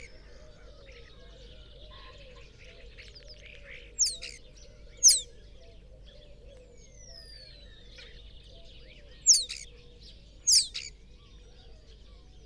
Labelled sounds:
Common Starling (Sturnus vulgaris)
- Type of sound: call